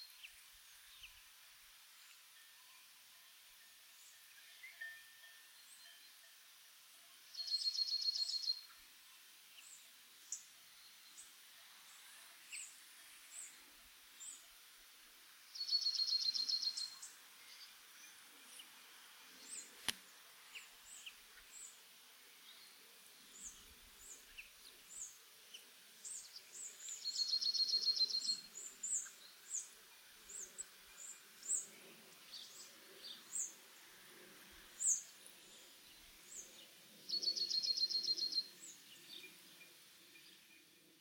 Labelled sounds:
Cirl Bunting (Emberiza cirlus)
- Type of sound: song